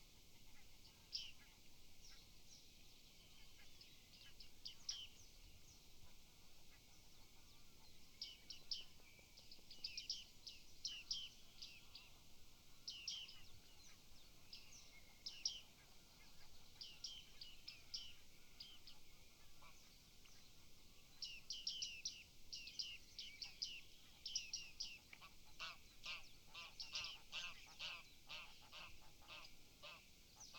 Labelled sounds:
Bearded Reedling (Panurus biarmicus)
- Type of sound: call
- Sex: female, male
- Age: adult
- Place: Frøstrup, Jammerbugt Municipality, North Denmark Region, Denmark
- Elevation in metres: 0
- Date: 2021-04-11 07:31
- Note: Small flock (5-8 birds) moving around in the reeds